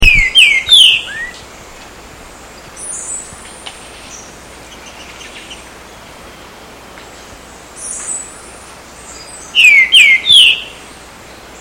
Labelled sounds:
Green-winged Saltator (Saltator similis)
- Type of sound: song
- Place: Reserva Ecológica de Guapiaçu, RJ, Brazil
- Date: 2006-08-08 12:30